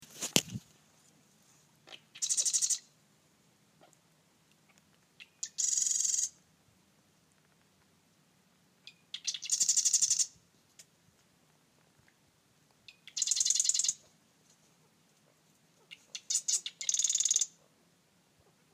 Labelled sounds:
Marsh Wren (Cistothorus palustris)
- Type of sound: song
- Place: Lake Havasu City, Mohave County, Arizona, United States
- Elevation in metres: 140
- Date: 2015-03-30 14:30